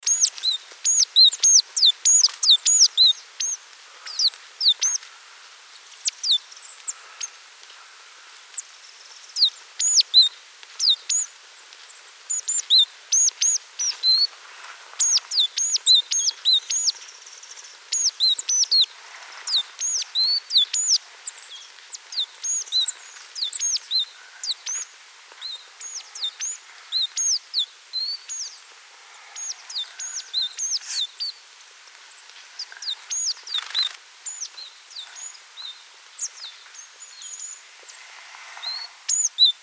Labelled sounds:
Rufous-vented Tit (Periparus rubidiventris)
- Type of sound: call
- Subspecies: beavani
- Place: Chele La, Haa, Bhutan
- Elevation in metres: 3800
- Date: 2019-11-18 07:45